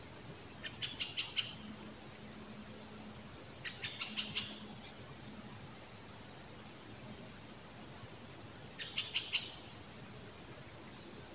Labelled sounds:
Middle Spotted Woodpecker (Dendrocoptes medius)
- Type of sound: call
- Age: adult
- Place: Podravlje, Osijek, Osijek Oblast, Osijek-Baranja County, Croatia
- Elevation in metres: 80
- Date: 2021-10-27 15:30